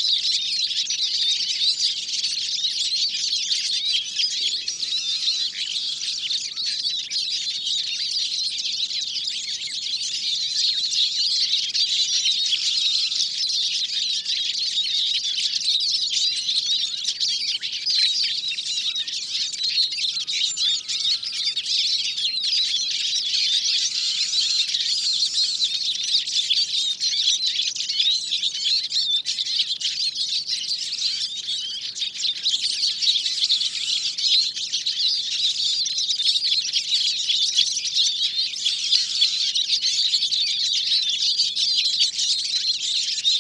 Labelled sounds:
Eurasian Siskin (Spinus spinus)